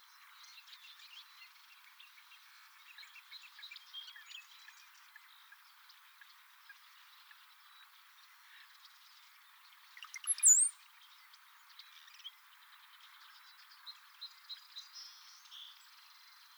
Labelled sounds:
Brown-headed Cowbird (Molothrus ater)
- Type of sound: call